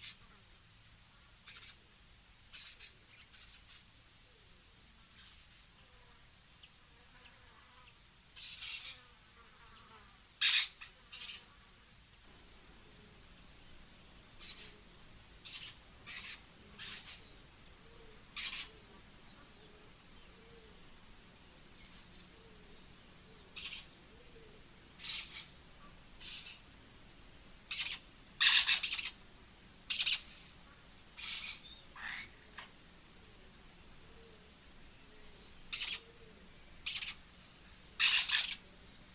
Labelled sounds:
Lesser Kestrel (Falco naumanni)